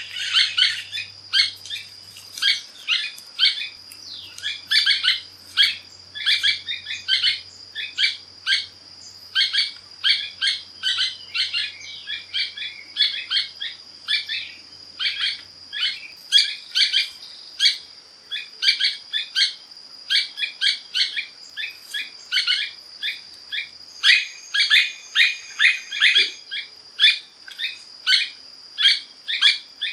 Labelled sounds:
Rusty-backed Spinetail (Cranioleuca vulpina)